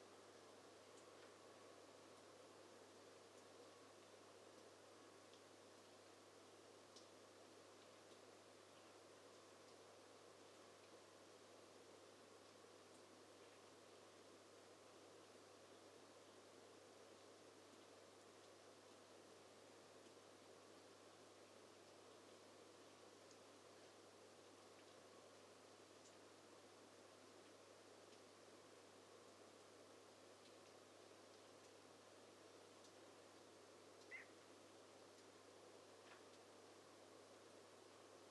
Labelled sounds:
Little Bittern (Ixobrychus minutus)
- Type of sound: nocturnal flight call